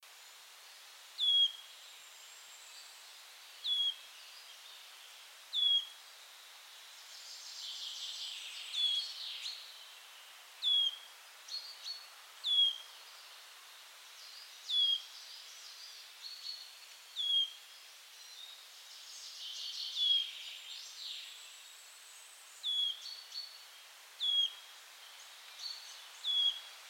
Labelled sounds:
Wood Warbler (Phylloscopus sibilatrix)
- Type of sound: call
- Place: Büllingen, Liège, Wallonne, Belgium
- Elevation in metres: 600
- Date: 2017-06-04 11:30